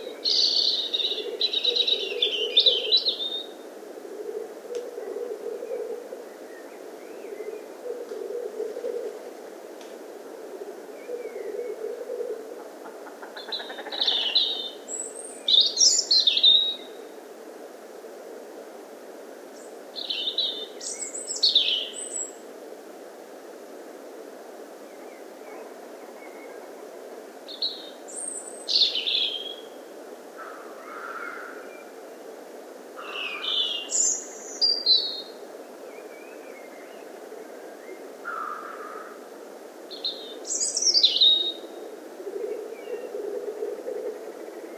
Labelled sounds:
European Robin (Erithacus rubecula)
- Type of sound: song